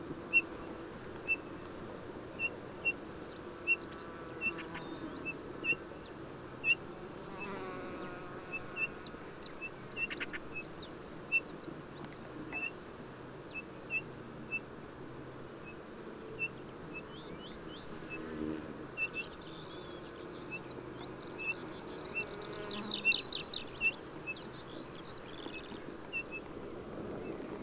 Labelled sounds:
Eurasian Bullfinch (Pyrrhula pyrrhula)
- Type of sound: call
- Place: Valdrôme, Drôme, Auvergne-Rhône-Alpes, France
- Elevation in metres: 1700
- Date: 2018-06-26 10:00